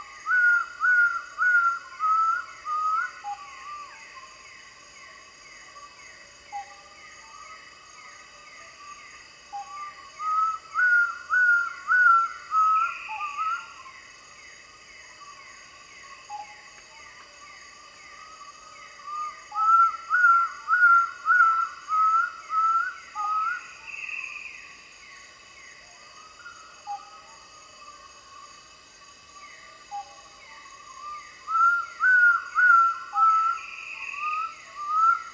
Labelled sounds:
Oriental Bay Owl (Phodilus badius)
- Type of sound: song